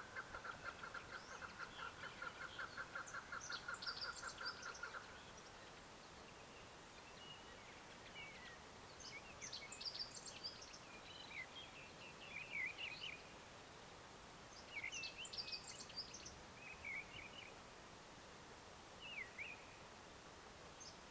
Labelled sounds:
Chukar Partridge (Alectoris chukar)
- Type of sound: song